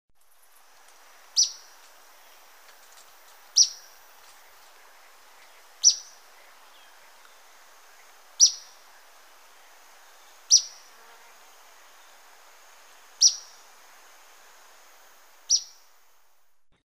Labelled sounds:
Ornate Flycatcher (Myiotriccus ornatus)
- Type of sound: call
- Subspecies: stellatus
- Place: Pichincha: Mindo area, Ecuador
- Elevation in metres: 1400